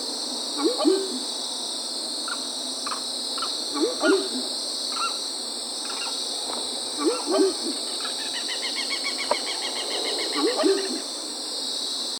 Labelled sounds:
Horned Screamer (Anhima cornuta)